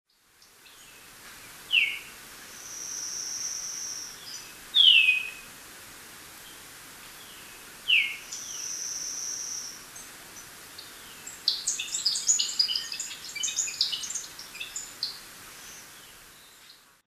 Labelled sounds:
Golden-rumped Euphonia (Chlorophonia cyanocephala)
- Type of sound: call, song
- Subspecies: pelzelni
- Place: Pichincha: 1-4 km SSW of Tandayapa, Ecuador
- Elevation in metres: 1900